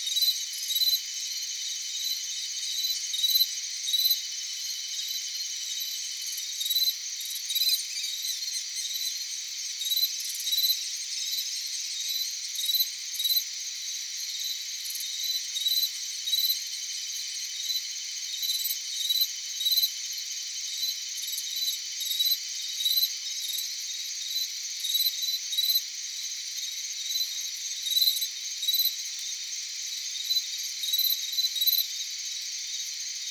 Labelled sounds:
Amur Falcon (Falco amurensis)
- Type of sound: call